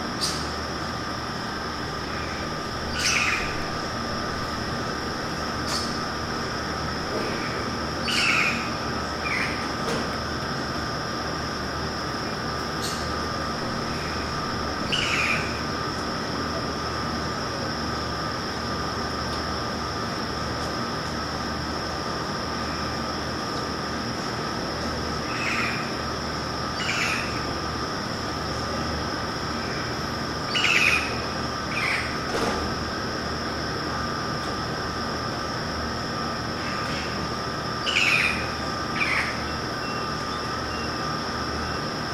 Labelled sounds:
White-fronted Amazon (Amazona albifrons)
- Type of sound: call